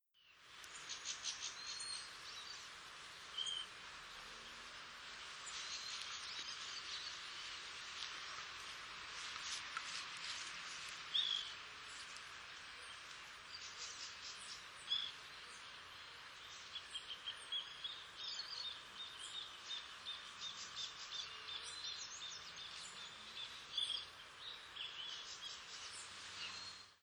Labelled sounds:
White Woodpecker (Melanerpes candidus)
- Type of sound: call
- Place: Alto dos Ypes, Mogi-Guaçu-SP, Brazil
- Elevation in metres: 650
- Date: 2018-07-16 07:48